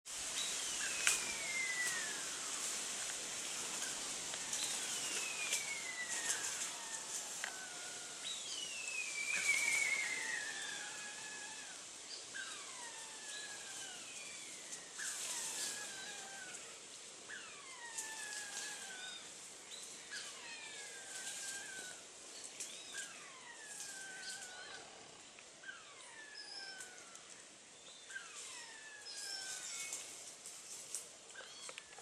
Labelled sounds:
Yellow-knobbed Curassow (Crax daubentoni)
- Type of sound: song
- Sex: female, male
- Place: Arauca, Arauca, Colombia
- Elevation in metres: 120
- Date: 2014-02-16 08:30